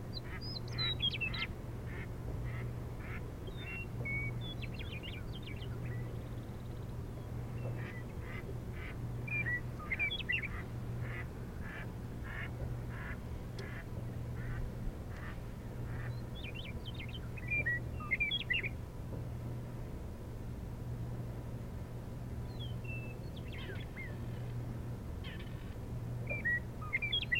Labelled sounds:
Western Meadowlark (Sturnella neglecta)